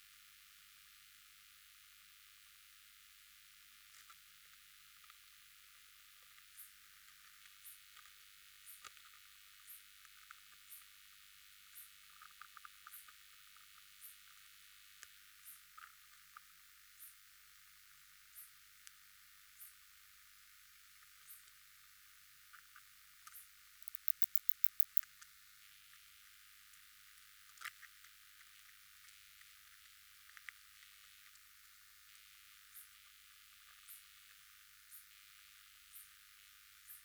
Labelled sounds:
Dodecanese Bright Bush-cricket (Poecilimon deplanatus)
- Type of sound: calling song